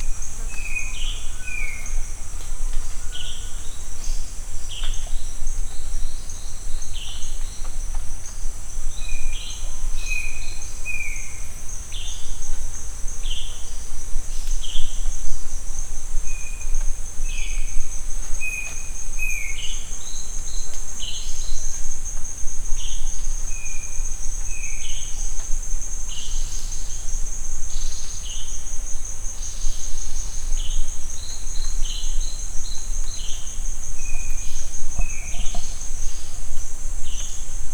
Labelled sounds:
White-breasted Wood Wren (Henicorhina leucosticta)
- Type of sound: call